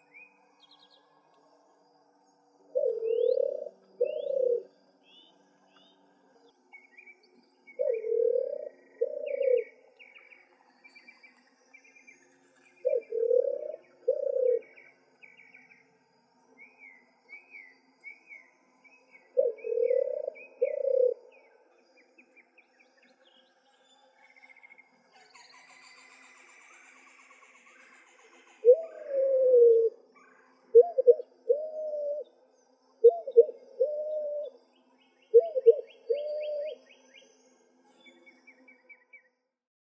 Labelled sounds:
White-crowned Pigeon (Patagioenas leucocephala)
- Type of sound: song